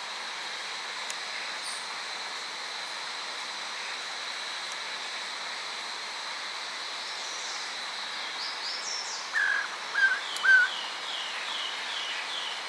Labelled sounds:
Black-throated Trogon (Trogon rufus)